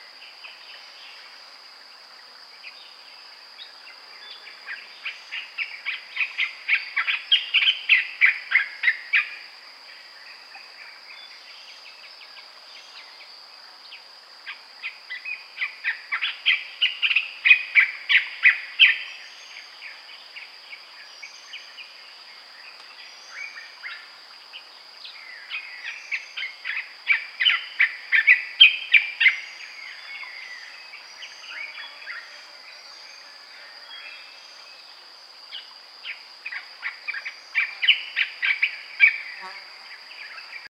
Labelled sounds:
Yellow-whiskered Greenbul (Eurillas latirostris)
- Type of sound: song